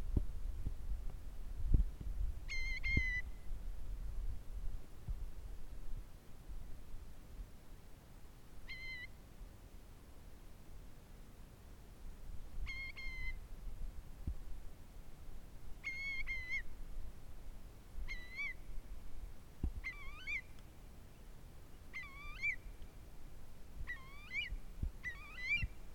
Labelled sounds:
Eurasian Curlew (Numenius arquata)
- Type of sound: alarm call